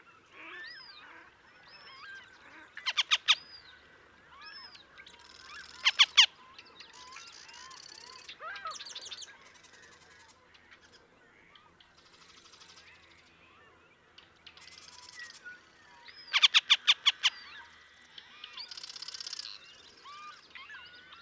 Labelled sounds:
Northern Harrier (Circus hudsonius)
- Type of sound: flight call